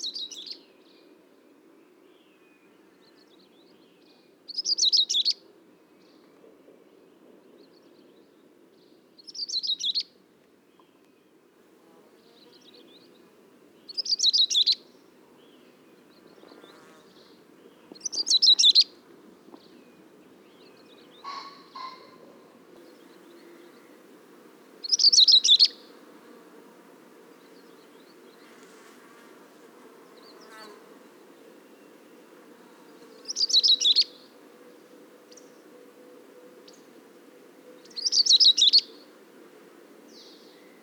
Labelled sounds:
Long-tailed Rosefinch (Carpodacus sibiricus)
- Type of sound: song